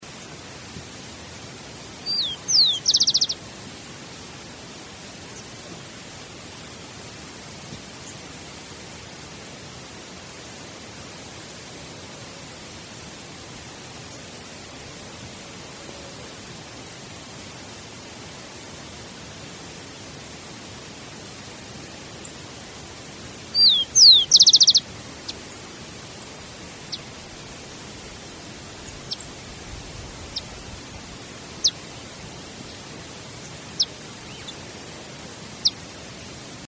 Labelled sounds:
Rufous-collared Sparrow (Zonotrichia capensis)
- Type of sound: call, song
- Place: Catamarca: between Las Juntas and La Silleta, Argentina
- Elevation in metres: 2000
- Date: 2022-11-27 06:27